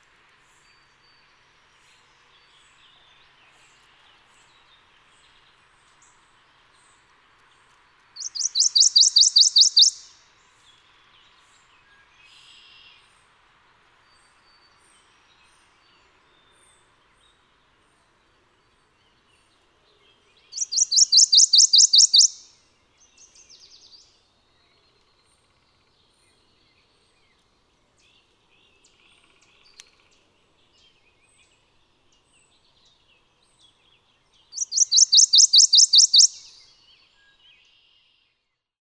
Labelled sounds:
Prothonotary Warbler (Protonotaria citrea)